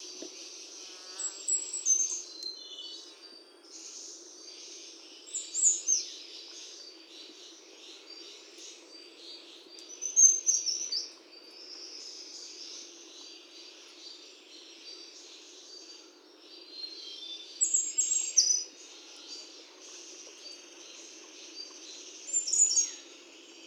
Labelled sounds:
Snowy-browed Flycatcher (Ficedula hyperythra)
- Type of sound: call, song
- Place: Blue Gate Trail, nr Renai Township, Nantou County, Taiwan
- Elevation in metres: 2200
- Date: 2018-06-30 5:51